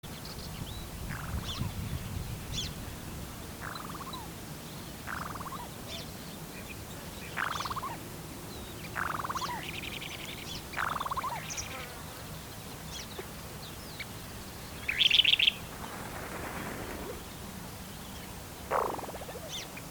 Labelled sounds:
Black-bellied Sandgrouse (Pterocles orientalis)
- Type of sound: call, flight call, noise of wings
- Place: Karaulbazar District, Bukhara Province, Uzbekistan
- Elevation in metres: 220
- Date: 2014-05-08 06:00